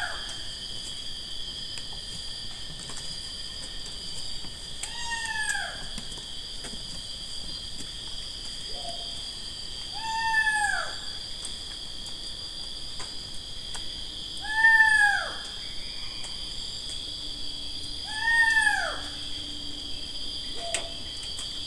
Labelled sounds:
Mottled Owl (Strix virgata)